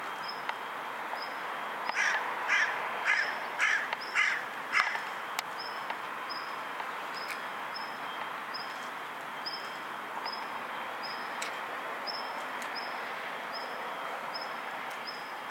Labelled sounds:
Black Redstart (Phoenicurus ochruros)
- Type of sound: call
- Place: Cork, Cork City, County Cork, Ireland
- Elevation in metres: 0
- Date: 2019-01-01 15:30